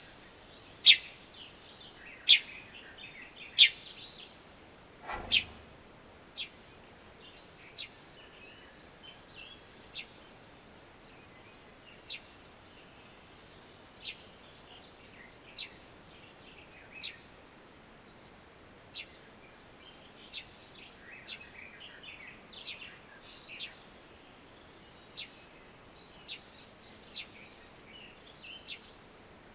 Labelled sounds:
Eurasian Tree Sparrow (Passer montanus)
- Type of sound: call